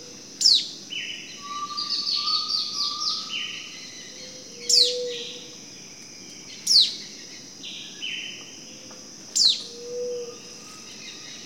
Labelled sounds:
Black-throated Antbird (Myrmophylax atrothorax)
- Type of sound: call